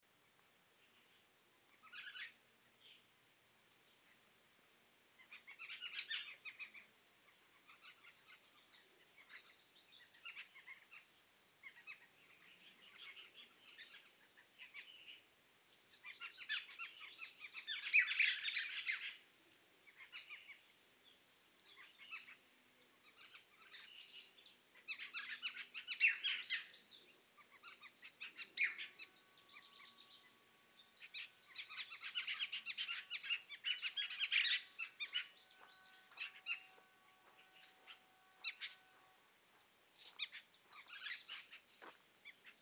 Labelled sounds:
Masked Laughingthrush (Pterorhinus perspicillatus)
- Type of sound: call
- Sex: male
- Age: adult
- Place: 华东疗养院, Wu Xi Shi, Jiang Su Sheng, China
- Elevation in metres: 30
- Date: 2019-04-03 15:15